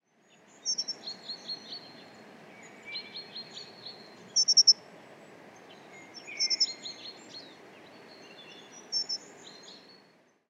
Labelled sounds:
Dunnock (Prunella modularis)
- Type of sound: flight call
- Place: Obbola, Umeå, Västerbottens län, Sweden
- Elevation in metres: 10
- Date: 2024-04-08 08:00